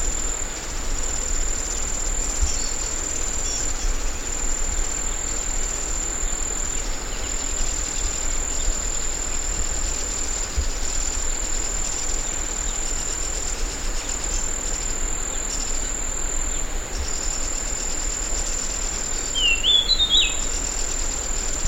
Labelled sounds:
Dusky Fulvetta (Schoeniparus brunneus)
- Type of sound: song